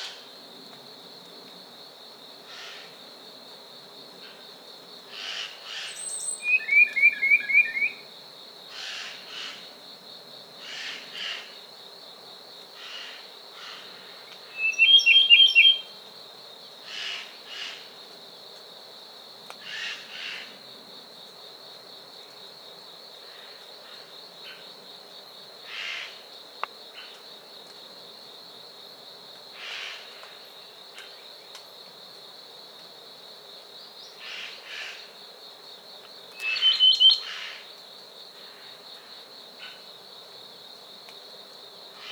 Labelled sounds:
Ryukyu Robin (Larvivora komadori)
- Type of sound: song